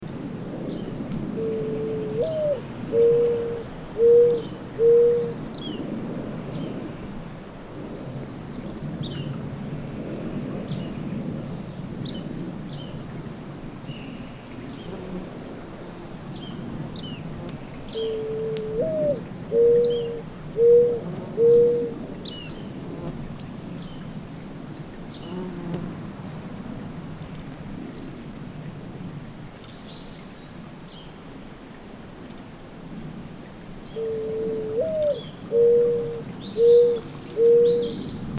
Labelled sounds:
Mourning Dove (Zenaida macroura)
- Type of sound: song
- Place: Cottonwood Canyon, Las Animas County, Colorado, United States
- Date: 2007-04-21 09:40